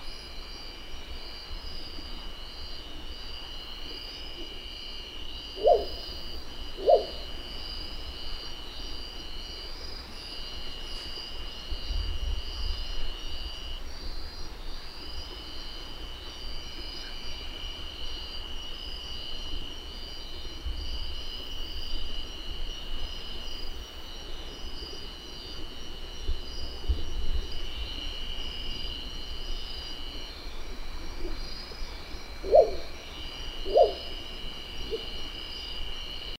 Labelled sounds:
Mottled Owl (Strix virgata)
- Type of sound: call